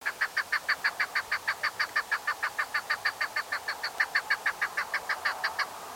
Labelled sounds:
Chukar Partridge (Alectoris chukar)
- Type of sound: call
- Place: Lahav, Be'er Sheva, Israel
- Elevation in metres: 460
- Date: 2017-02-24 10:30